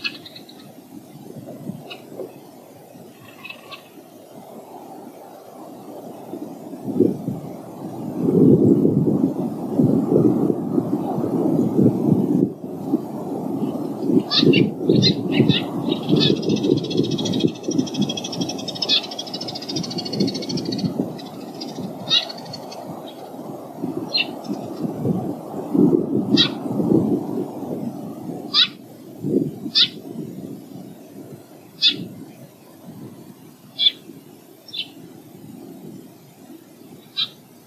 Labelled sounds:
Eurasian Tree Sparrow (Passer montanus)